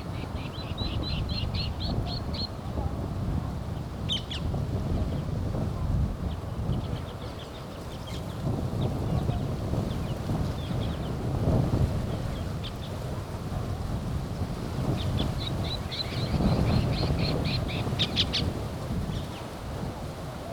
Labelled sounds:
Scissor-tailed Kite (Chelictinia riocourii)
- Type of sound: call